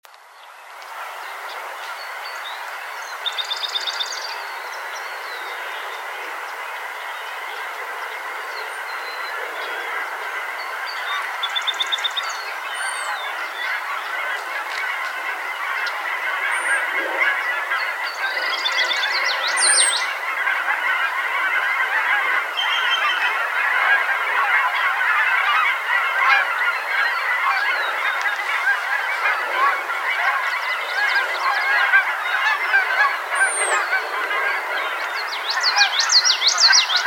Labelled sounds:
Common Yellowthroat (Geothlypis trichas)
- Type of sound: call
- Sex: male
- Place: Tualatin River NWR, Washington County, Oregon, United States
- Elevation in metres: 40
- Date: 2019-04-14 13:38